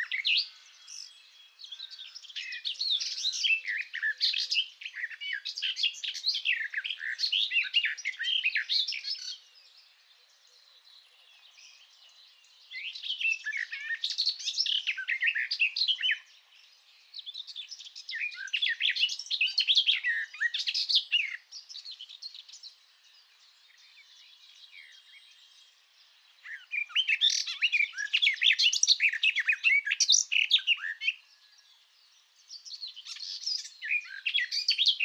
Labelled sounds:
Garden Warbler (Sylvia borin)
- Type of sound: song